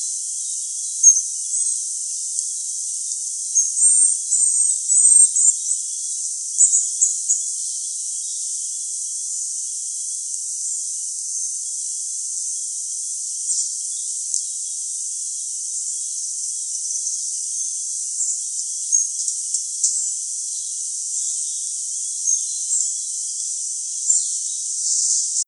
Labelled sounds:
Red-faced Crimsonwing (Cryptospiza reichenovii)